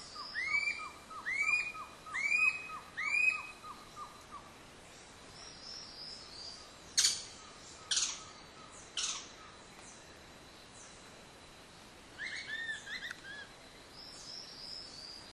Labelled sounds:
Grey-hooded Attila (Attila rufus)